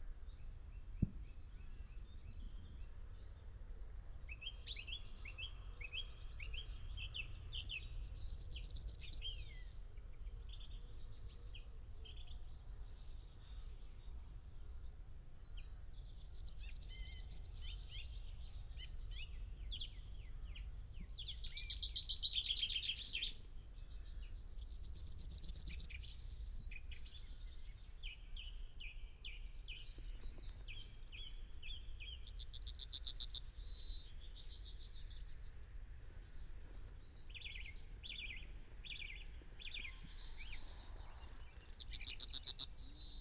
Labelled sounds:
Yellowhammer (Emberiza citrinella)
- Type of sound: song